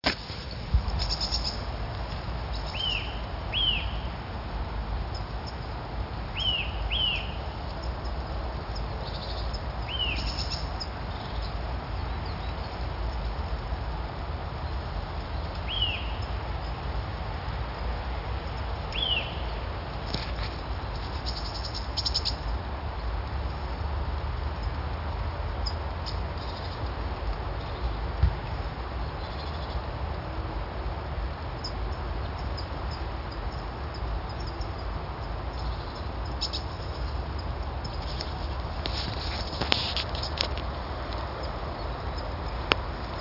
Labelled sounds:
Eurasian Nuthatch (Sitta europaea)
- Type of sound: call
- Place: Partille Municipality, Västra Götalands län, Sweden
- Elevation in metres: 140
- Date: 2019-11-19 07:00
- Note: Double whistle unknown to me